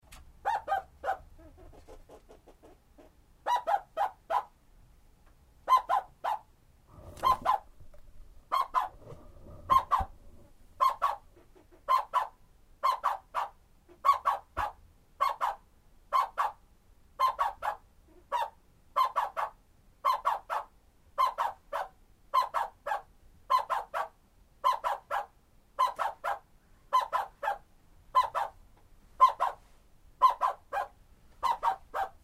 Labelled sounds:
Oriental Cuckoo (Cuculus optatus)
- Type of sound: song
- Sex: female, male
- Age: adult
- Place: Tashtypskiy Rayon, Respúblika Khakásiya, Russian Federation
- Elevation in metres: 850
- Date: 2020-11-03 17:00